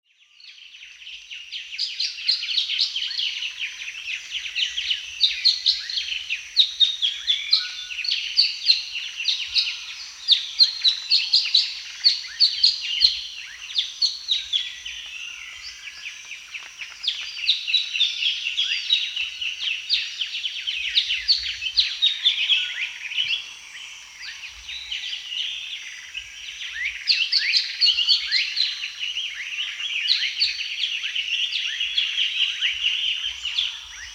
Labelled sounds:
Rufous-crowned Babbler (Malacopteron magnum)
- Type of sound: call
- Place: Danum Valley, Sabah, Borneo, Malaysia
- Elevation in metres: 240